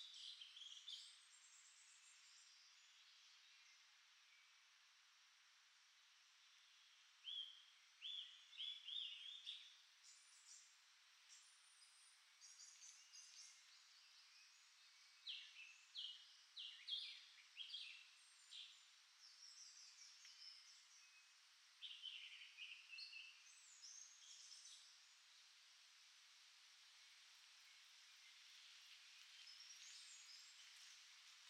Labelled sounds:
Yellow-legged Thrush (Turdus flavipes)
- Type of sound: song